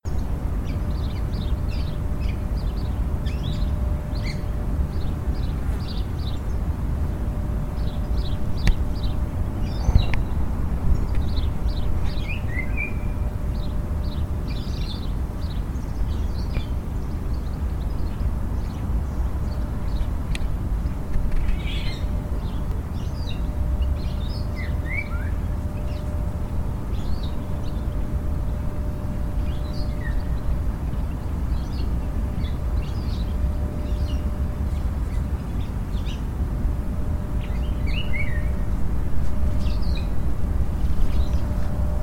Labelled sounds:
Eurasian Golden Oriole (Oriolus oriolus)
- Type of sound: song
- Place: Tarragonès (near Vilaseca), Tarragona, Cataluña, Spain
- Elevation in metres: 20
- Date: 2020-07-23 09:00